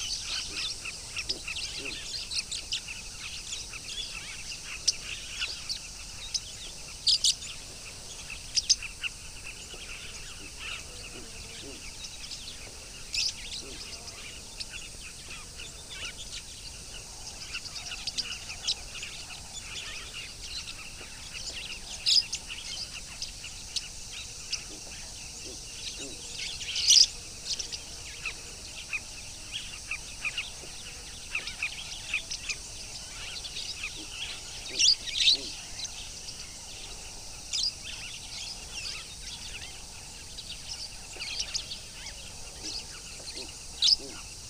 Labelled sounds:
Lilian's Lovebird (Agapornis lilianae)
- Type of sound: call